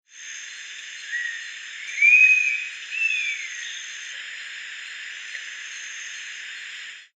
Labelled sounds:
Rufous Mourner (Rhytipterna holerythra)
- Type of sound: call
- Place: Las Heliconias Lodge, Alajuela, Costa Rica
- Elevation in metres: 800
- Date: 2010-03-25 16:20